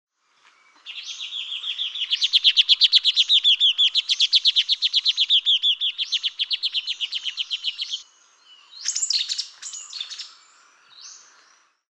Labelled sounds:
Orange-bellied Leafbird (Chloropsis hardwickii)
- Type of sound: call
- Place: Eagle Nest, Bompu camp area, Arrunachal Pradesh, India
- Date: 2018-04-03 06:30